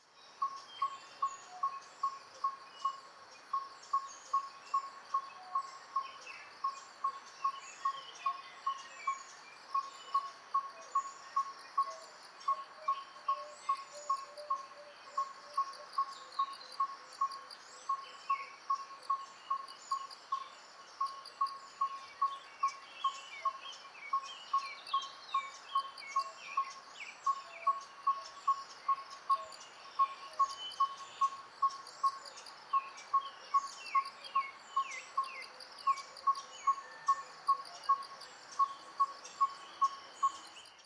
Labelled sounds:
Yellow-rumped Tinkerbird (Pogoniulus bilineatus)
- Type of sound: song
- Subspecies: leucolaimus
- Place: TASOK grounds, Kinshasa, Congo (Democratic Republic)
- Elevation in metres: 340
- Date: 2016-02-06 07:30
- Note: Possibly the same bird as XC302482